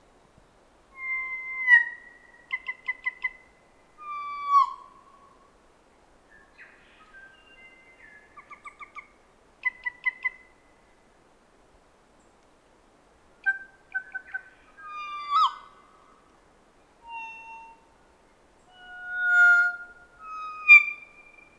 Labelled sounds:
North Island Kokako (Callaeas wilsoni)